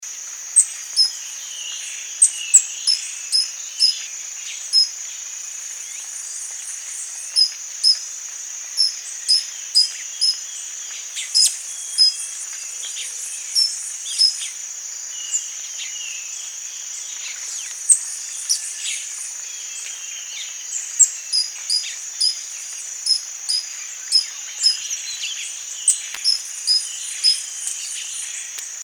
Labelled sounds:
Blue-chested Hummingbird (Polyerata amabilis)
- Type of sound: song
- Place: Puerto Quito, Pichincha, Ecuador
- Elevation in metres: 200
- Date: 2003-06-23 07:00
- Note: Song from perched male